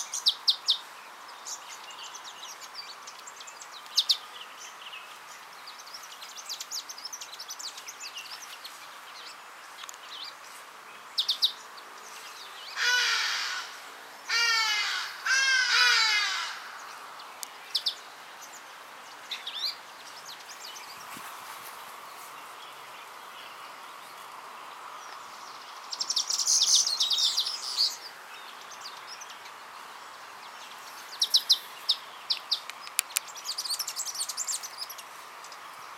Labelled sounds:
Bronzy Sunbird (Nectarinia kilimensis)